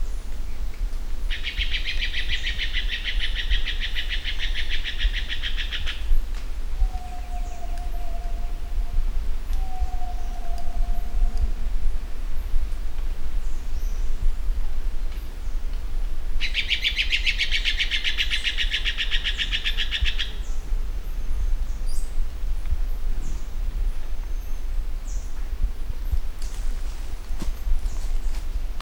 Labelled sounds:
Wied's Tyrant-Manakin (Neopelma aurifrons)
- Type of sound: song
- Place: Marliéria, Minas Gerais, Brazil
- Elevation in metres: 550
- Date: 2018-01-20 11:00